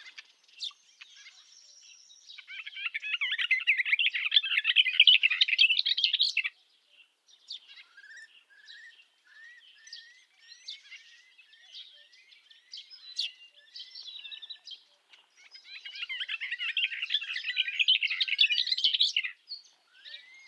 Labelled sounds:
Booted Warbler (Iduna caligata)
- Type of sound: song